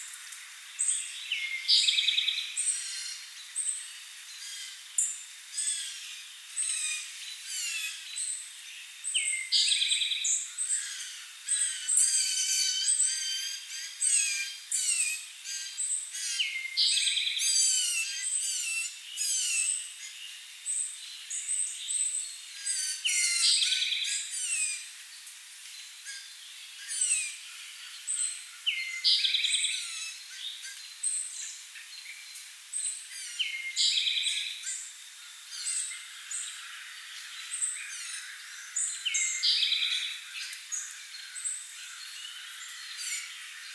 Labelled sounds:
Eastern Towhee (Pipilo erythrophthalmus)
- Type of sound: call
- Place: Hendrix Habitat - Fairview, Williamson County, Tennessee, United States
- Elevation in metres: 260
- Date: 2020-06-16 06:00
- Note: There is one main bird throughout but also some sort of hawk (maybe) that is also heard. Recorded unattended with AudioMoth